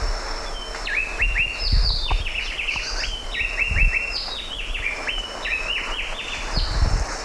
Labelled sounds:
Cream-browed White-eye (Heleia superciliaris)
- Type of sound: song
- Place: Flores, Bambor, Indonesia
- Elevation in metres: 750
- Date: 1997-08-11